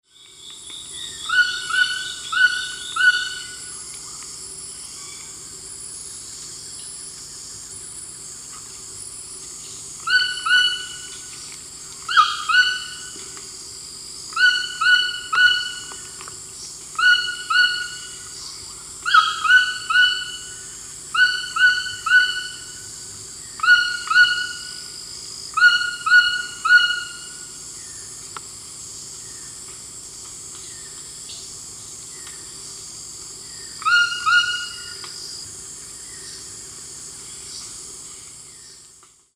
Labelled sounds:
White-throated Toucan (Ramphastos tucanus)
- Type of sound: song
- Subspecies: cuvieri
- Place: Sucumbíos: 'Sacha Lodge', n bank Río Napo, Ecuador
- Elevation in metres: 230
- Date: 1995-02-10 17:00